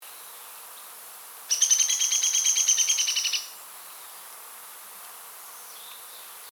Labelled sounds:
Downy Woodpecker (Dryobates pubescens)
- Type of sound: call
- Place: Carson City, Douglas County, Nevada, United States
- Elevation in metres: 2400
- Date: 2021-07-07 06:00